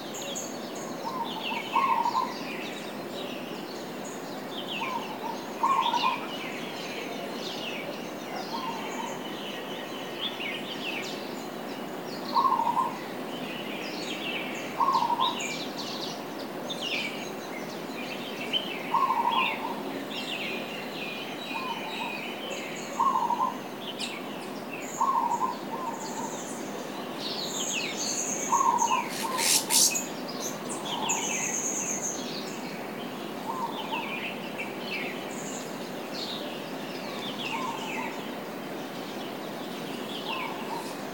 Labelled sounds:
Zebra Dove (Geopelia striata)
- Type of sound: song